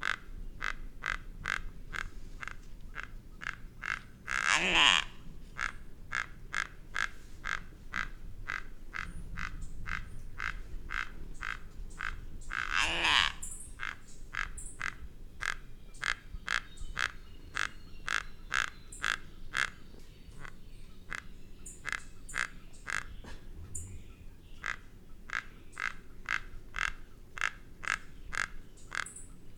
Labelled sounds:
Horned Guan (Oreophasis derbianus)